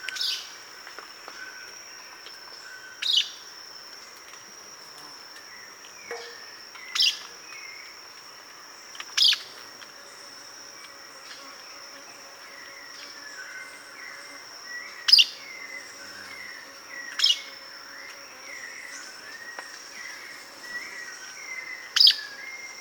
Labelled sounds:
Black-capped Foliage-gleaner (Philydor atricapillus)
- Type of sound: call